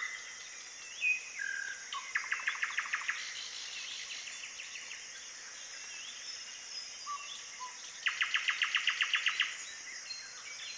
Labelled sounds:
Thrush Nightingale (Luscinia luscinia)
- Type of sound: song